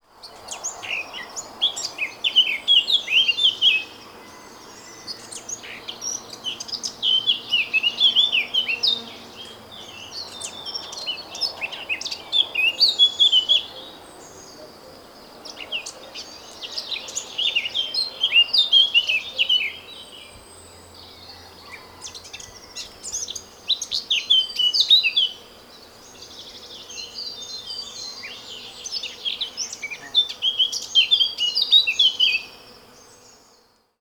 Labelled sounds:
Eurasian Blackcap (Sylvia atricapilla)
- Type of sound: song
- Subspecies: atricapilla
- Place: Andon, Alpes-Maritimes, Provence-Alpes-Côte d'Azur, France
- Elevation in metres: 1100
- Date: 2016-05-28 08:55